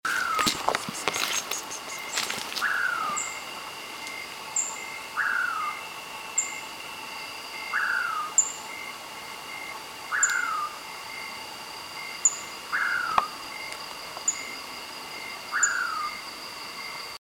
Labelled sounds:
Ocellated Poorwill (Nyctiphrynus ocellatus)
- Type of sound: song
- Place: Luminárias, Cruzília, Minas Gerais, Brazil
- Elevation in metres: 1000
- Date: 2011-07-10 19:30